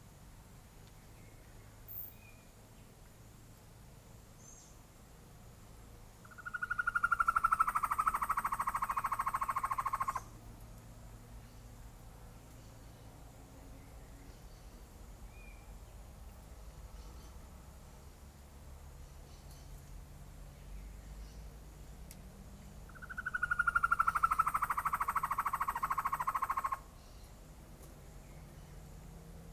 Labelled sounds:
Masked Antpitta (Hylopezus auricularis)
- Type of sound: song